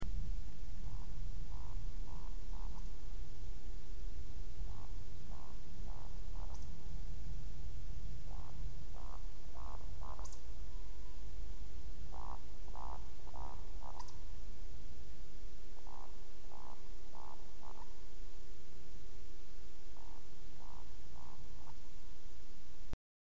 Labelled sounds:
Eurasian Woodcock (Scolopax rusticola)
- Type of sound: song
- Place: Les Ponts-de-Martel, Le Locle, Neuchâtel, Switzerland
- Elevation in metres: 1200
- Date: 2017-05-20 05:00